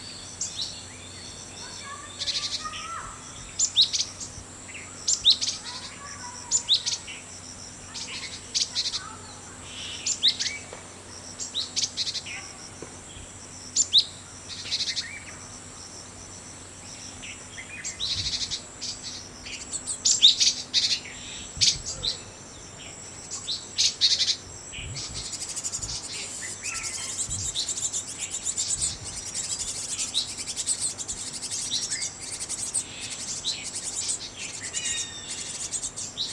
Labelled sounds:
Cinereous Tit (Parus cinereus)
- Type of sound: call